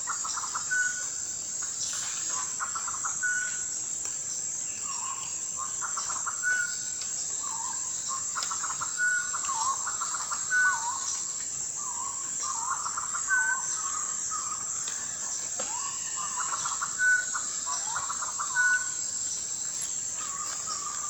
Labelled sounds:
Song Wren (Cyphorhinus phaeocephalus)
- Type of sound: song